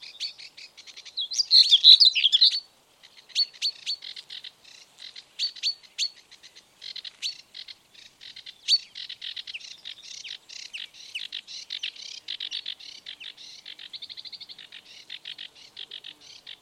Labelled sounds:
Common Whitethroat (Curruca communis)
- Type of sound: song
- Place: Alasjön, Vassunda, Uppland, Sweden
- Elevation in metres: 10
- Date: 2016-05-12 00:00
- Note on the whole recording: SNR 56dB(ISO/ITU) Obs på Artportalen